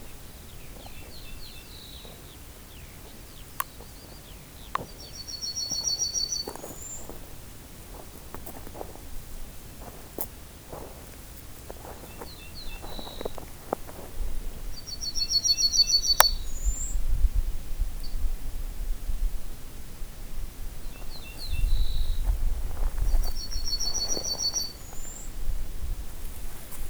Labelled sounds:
Yellowhammer (Emberiza citrinella)
- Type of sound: song